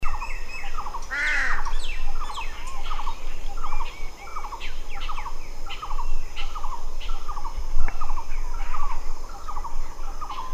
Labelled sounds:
Eastern Jungle Crow (Corvus levaillantii)
- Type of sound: call
- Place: Nameri National Park, Assam, India
- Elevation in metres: 100
- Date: 2011-04-24 06:30